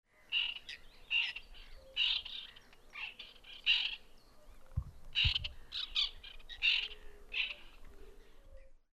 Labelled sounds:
White-winged Tern (Chlidonias leucopterus)
- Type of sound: flight call
- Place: Dojlidy Ponds, Białystok, Podlaskie Voivodeship, Poland
- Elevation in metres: 140
- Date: 2016-05-02 11:00